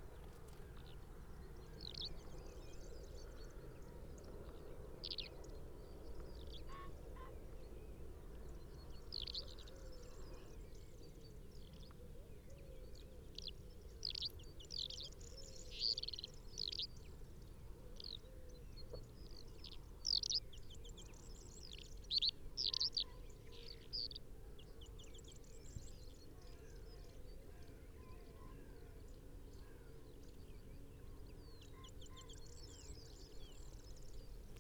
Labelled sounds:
Corn Bunting (Emberiza calandra)
- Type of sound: song